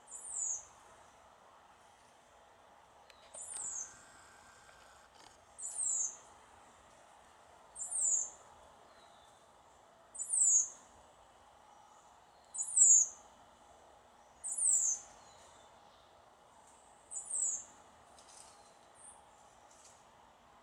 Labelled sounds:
White-naped Brushfinch (Atlapetes albinucha)
- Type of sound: call